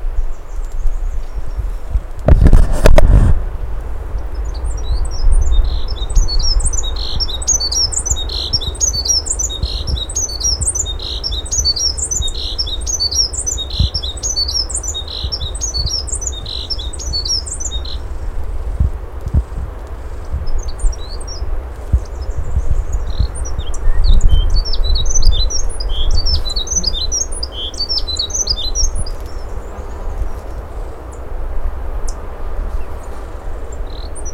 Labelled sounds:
Timberline Wren (Thryorchilus browni)
- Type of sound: song